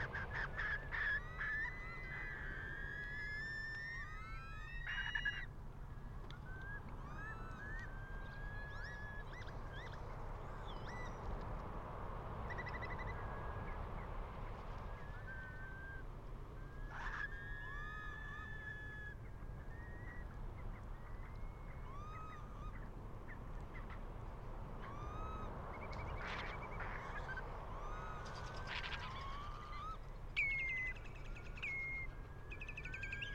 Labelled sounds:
Eurasian Whimbrel (Numenius phaeopus)
- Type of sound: call